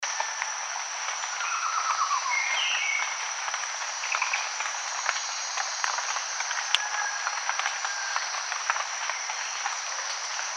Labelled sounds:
Philippine Trogon (Harpactes ardens)
- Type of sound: song
- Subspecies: linae
- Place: Trail to plateau, Samar National Park HQ, Eastern Visayas, Philippines
- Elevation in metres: 260
- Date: 2020-02-27 06:48